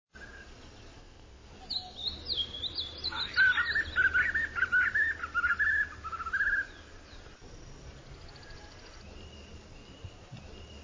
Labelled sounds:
White-eared Puffbird (Nystalus chacuru)
- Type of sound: call, song
- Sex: female, male
- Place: San Pedro, Misiónes, Argentina
- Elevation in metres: 500
- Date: 1984-10-17 07:30
- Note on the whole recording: Calls or songs of one puffbird perched in a dead tree; a second individual responded to the sound. Near a dirt road in degraded forest with some Araucaria trees